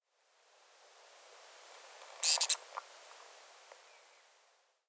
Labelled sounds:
Plain-mantled Tit-Spinetail (Leptasthenura aegithaloides)
- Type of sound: call
- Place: Minas de Paramillos, Villavicencio, Mendoza, Argentina
- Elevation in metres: 2800
- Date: 2018-10-15 07:30